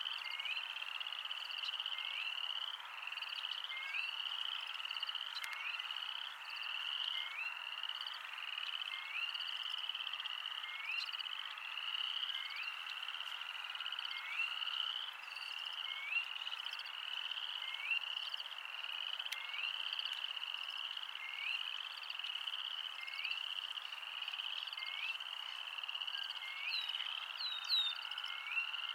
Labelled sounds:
Sora (Porzana carolina)
- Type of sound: song